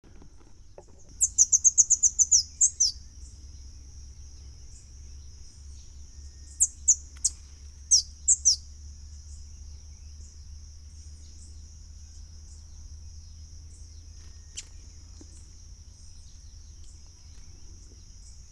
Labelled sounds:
Guira Tanager (Hemithraupis guira)
- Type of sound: call, song
- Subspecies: guira
- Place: Guaraí, Tocantins, Brazil
- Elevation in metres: 260
- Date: 2002-02-05 07:23
- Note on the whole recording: Balneário Havaí. Cerrado. This is Call A in our DVD-ROM 'Birds of Brazil'